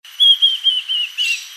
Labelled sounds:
Little Bronze Cuckoo (Chrysococcyx minutillus)